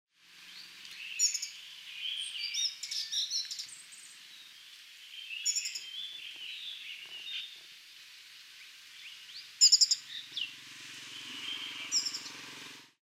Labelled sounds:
Asian Brown Flycatcher (Muscicapa dauurica)
- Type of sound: call
- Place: Mohan area, Corbett NP buffer zone, Uttarakhand, India
- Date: 2019-04-10 17:30
- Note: Call and short song